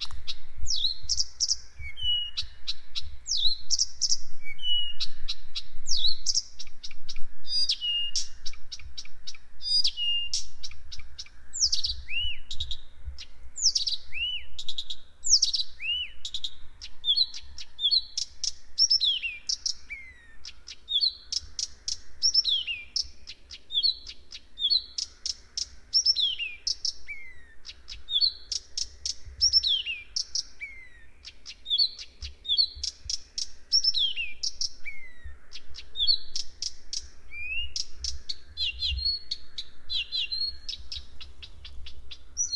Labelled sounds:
Blyth's Reed Warbler (Acrocephalus dumetorum)